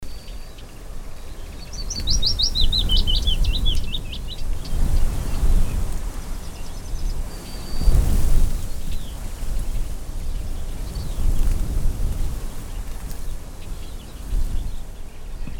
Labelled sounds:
Willow Warbler (Phylloscopus trochilus)
- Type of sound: song
- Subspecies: trochilus
- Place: Ryedale District (near Weaverthorpe), North Yorkshire, England, United Kingdom
- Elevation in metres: 90
- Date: 2020-07-14 06:46